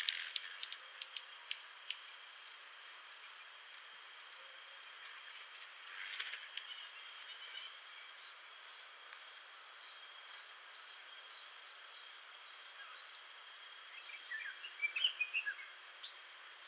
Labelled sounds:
Scott's Oriole (Icterus parisorum)
- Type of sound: subsong